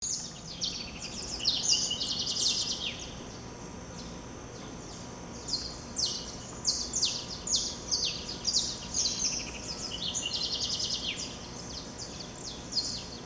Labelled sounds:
Saffron Finch (Sicalis flaveola)
- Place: Tuluá, Tuluá, Valle del Cauca, Colombia
- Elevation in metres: 974
- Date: 2022-05-29 05:00